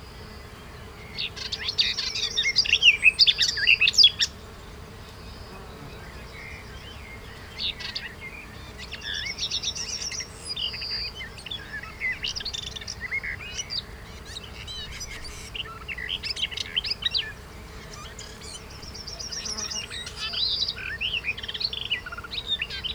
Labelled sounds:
Garden Warbler (Sylvia borin)